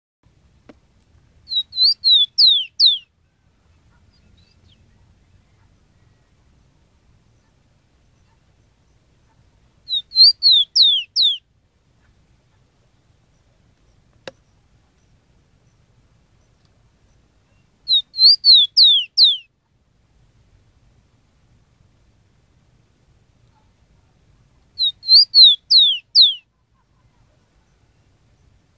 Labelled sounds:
Rufous-collared Sparrow (Zonotrichia capensis)
- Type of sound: song
- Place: Serra Grande-Pão de Açúcar-alagoas-Brasil, Brazil
- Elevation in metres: 400
- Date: 2012-07-02 06:30
- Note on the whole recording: Pe da serra